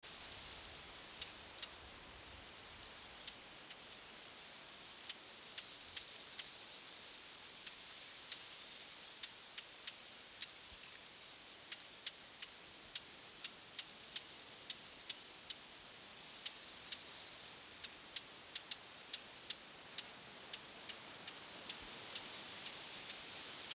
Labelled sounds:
Eastern Subalpine Warbler (Curruca cantillans)
- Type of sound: call
- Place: Sierra de Béjar (near Valdehijaderos), Salamanca, Castile and León, Spain
- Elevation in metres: 750
- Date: 2022-07-03 12:30